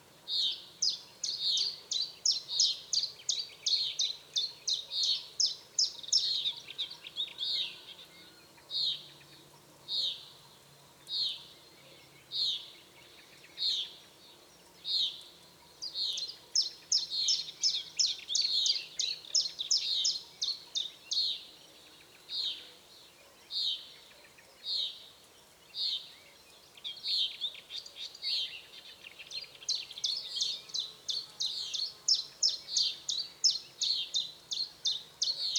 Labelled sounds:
Common Chiffchaff (Phylloscopus collybita)
- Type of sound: song